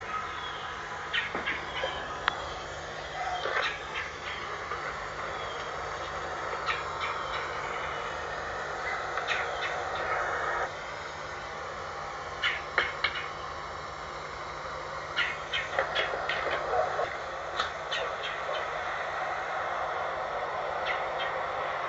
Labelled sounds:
Red-bellied Woodpecker (Melanerpes carolinus)
- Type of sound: alarm call
- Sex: female
- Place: Whiteville, Columbus, North Carolina, United States
- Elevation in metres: 20
- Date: 2000-10-14 10:30
- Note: The recording was made from a video file near the highway